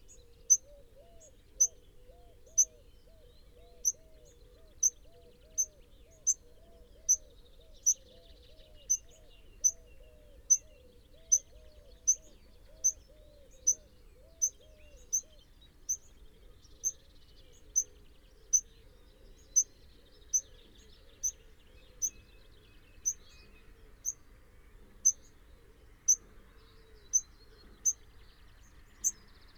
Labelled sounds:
Dunnock (Prunella modularis)
- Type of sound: call